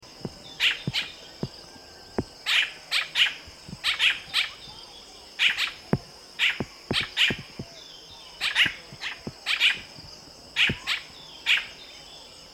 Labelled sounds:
Yellow-throated Leaflove (Atimastillas flavicollis)
- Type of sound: call
- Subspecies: flavigula
- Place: Gwassi Hills (western foothills), Nyanza, Kenya
- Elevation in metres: 1100
- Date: 2016-10-28 08:00